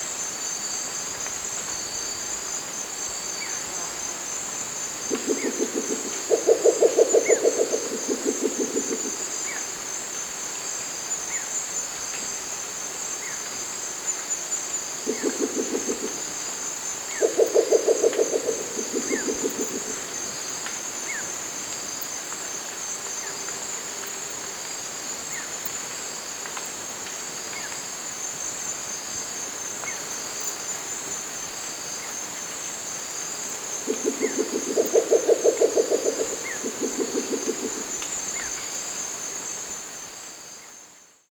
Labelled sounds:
Spectacled Owl (Pulsatrix perspicillata)